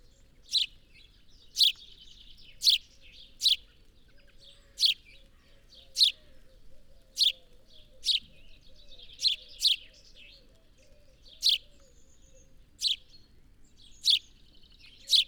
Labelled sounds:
Eurasian Tree Sparrow (Passer montanus)
- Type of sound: call